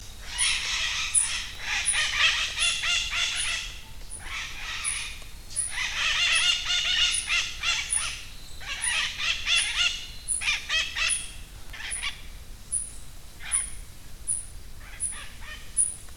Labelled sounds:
Scarlet-fronted Parakeet (Psittacara wagleri)
- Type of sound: call
- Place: Cerro Montalban, Carabobo 1200 -, Venezuela
- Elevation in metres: 1500
- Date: 2002-08-06 17:00